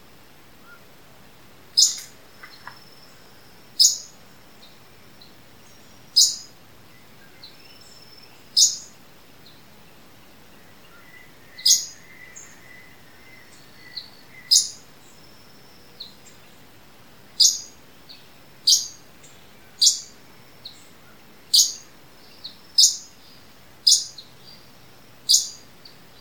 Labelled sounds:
Yellow-lored Tody-Flycatcher (Todirostrum poliocephalum)
- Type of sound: call